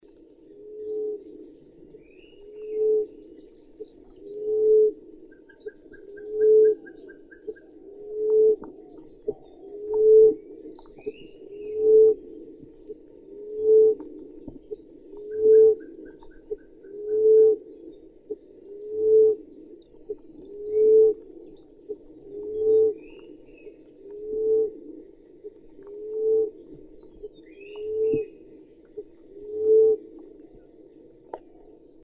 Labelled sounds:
Common Emerald Dove (Chalcophaps indica)
- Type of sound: song
- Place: Pale-Velsao, Goa, India
- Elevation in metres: 10
- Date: 2015-07-04 07:30